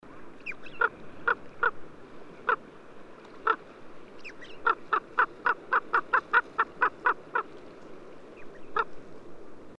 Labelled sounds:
Northern Raven (Corvus corax)
- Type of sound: call
- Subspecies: kamtschaticus
- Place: Telmen Nuur, Mongolia
- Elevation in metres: 2170
- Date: 2013-05-26 16:12